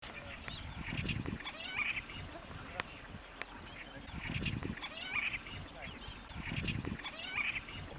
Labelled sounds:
White-tailed Lapwing (Vanellus leucurus)
- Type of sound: flight call
- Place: Jizzakh District, Jizzakh Province, Uzbekistan
- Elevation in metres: 300
- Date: 2014-05-07 07:30